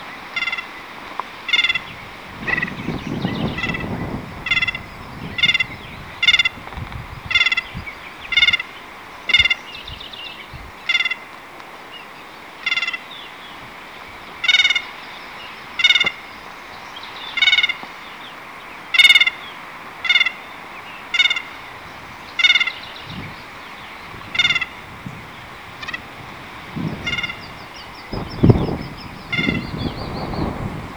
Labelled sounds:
Double-striped Thick-knee (Burhinus bistriatus)
- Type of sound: aberrant, call
- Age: adult
- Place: Taratara, Venezuela
- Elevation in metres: 40
- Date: 2020-08-08 08:00
- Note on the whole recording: Unos cinco individuos se encuentraban en un área llana. Logré grabar este audio